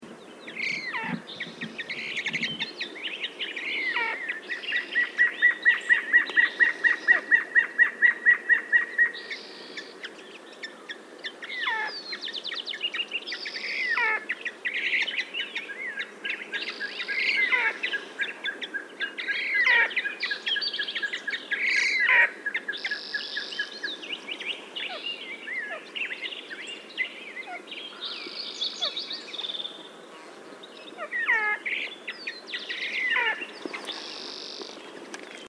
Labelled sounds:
Mountain Quail (Oreortyx pictus)
- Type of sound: alarm call, call
- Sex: male
- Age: juvenile
- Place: near Alder Springs, Glenn County, California, United States
- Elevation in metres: 1700
- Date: 2020-06-19 08:14
- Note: Variety of calls mainly from a male attending a small brood of very young birds, alarm calls (Kree-urk) as the male was aware of my presence and the brood was split between the two sides of the road. Note nasal calls (5) between 25 sec and31 sec. Could be from the young birds, not a call I recognize